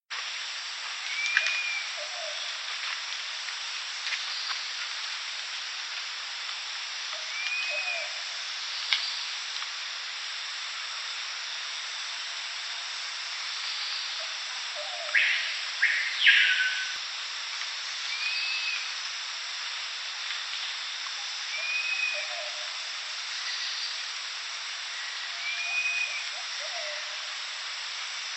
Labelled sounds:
Dusky-capped Flycatcher (Myiarchus tuberculifer)
- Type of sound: song
- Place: Régina, Savane-Roche Virginie, French Guiana
- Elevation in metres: 20
- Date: 2017-06-24 14:00